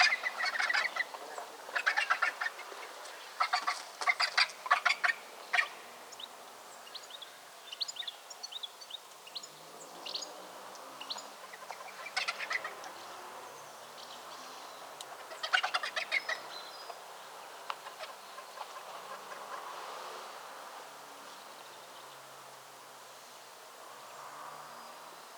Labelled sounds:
Griffon Vulture (Gyps fulvus)
- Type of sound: call